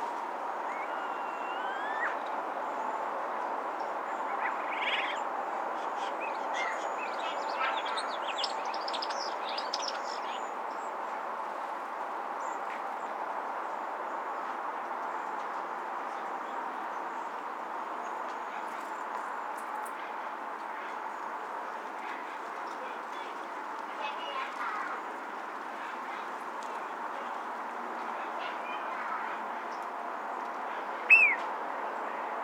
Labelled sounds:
Common Starling (Sturnus vulgaris)